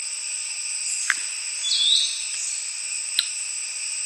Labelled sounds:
Forest Elaenia (Myiopagis gaimardii)
- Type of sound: call
- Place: Roura, Crique Saint-Georges, French Guiana
- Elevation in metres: 10
- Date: 2019-02-03 11:30